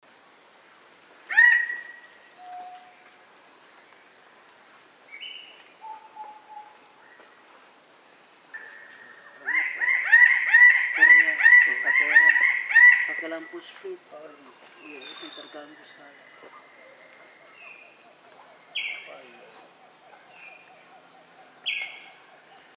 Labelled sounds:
Red Bird-of-paradise (Paradisaea rubra)
- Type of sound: song
- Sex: male
- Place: Kota Waisai, Kabupaten Raja Ampat, Papua Barat, Indonesia
- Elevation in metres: 110
- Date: 2018-11-12 07:15